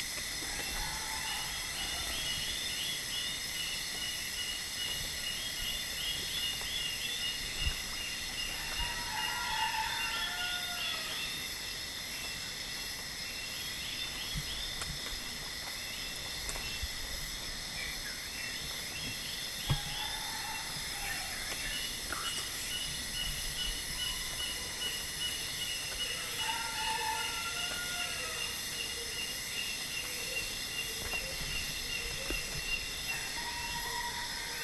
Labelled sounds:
Pacific Kingfisher (Todiramphus sacer)
- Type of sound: call
- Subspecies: tannensis
- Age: adult
- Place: Lowlipag, Vanuatu
- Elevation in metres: 320
- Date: 2020-10-24 8:00